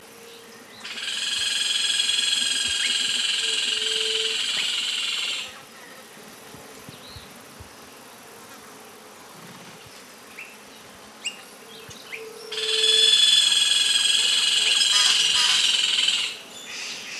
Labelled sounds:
Grey-crowned Woodpecker (Colaptes auricularis)
- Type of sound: call
- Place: La Bajada, Nayarit, Mexico
- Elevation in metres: 50
- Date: 2002-04-01 09:30
- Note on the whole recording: ID certainty 100%. (Archiv. tape 145 side A track 38 seq. A)